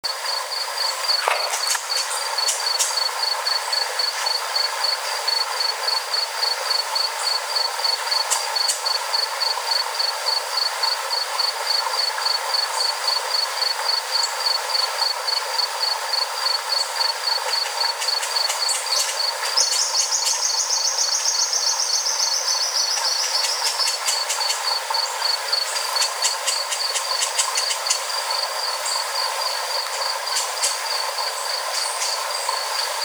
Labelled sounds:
Red-crowned Ant Tanager (Habia rubica)
- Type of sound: call
- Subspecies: bahiae
- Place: RPPN Serra Bonita, Camacan, Bahia., Brazil
- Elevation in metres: 850
- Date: 2015-07-29 10:53
- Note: The raspy calls. Group of at least five birds (only female-coloreds seen). Ssp. assumed from location